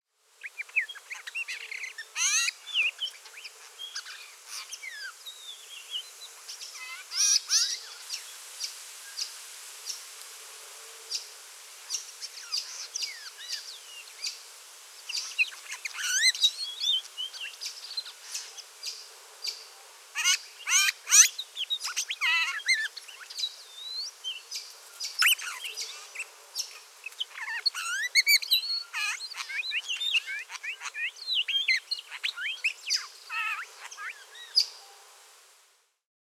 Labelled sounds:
Dusky Woodswallow (Artamus cyanopterus)
- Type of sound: song
- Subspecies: cyanopterus
- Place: The Pilliga, New South Wales, Australia
- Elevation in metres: 320
- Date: 2020-06-28 16:30